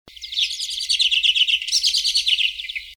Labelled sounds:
Common Blackbird (Turdus merula)
- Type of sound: alarm call
- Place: Gedser, Danmarksgade, Denmark
- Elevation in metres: 8
- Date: 2017-05-19 06:30
- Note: Cut out from a long sequence of passive recording (recorder left to record while undertaking various other things in garden). Low frequency cut away due to noise - using Audition